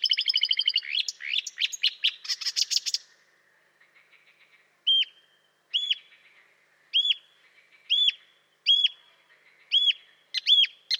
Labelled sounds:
Marsh Warbler (Acrocephalus palustris)
- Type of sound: song